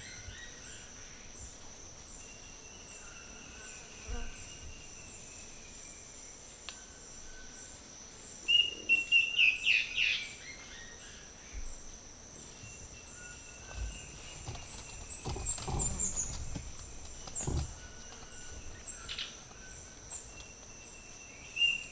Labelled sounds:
Guianan Warbling Antbird (Hypocnemis cantator)